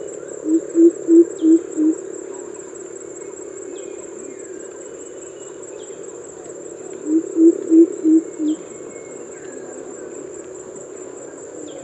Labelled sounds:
Greater Coucal (Centropus sinensis)
- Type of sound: song